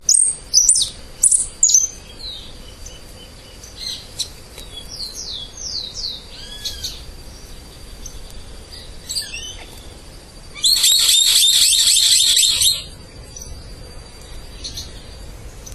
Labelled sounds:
Scimitar-billed Woodcreeper (Drymornis bridgesii)
- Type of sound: song
- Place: Arroyo Mataojo -Salto, Uruguay
- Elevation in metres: 140
- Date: 2012-12-12 17:30